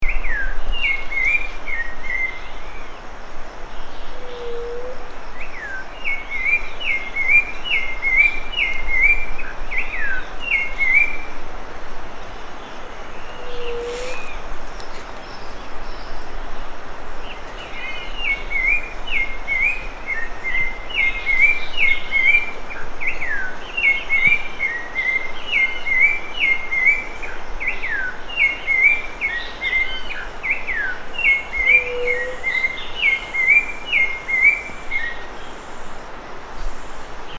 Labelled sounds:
Pale-breasted Thrush (Turdus leucomelas)
- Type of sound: song
- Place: Waldenor (West REGUA), RJ, Brazil
- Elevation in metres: 300
- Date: 2014-09-27 10:02
- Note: Bounding, caroling song given from trees by the main village trail. Signal amplified a few dB